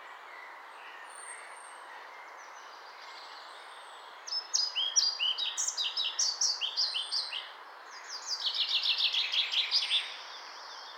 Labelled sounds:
European Pied Flycatcher (Ficedula hypoleuca)
- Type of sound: song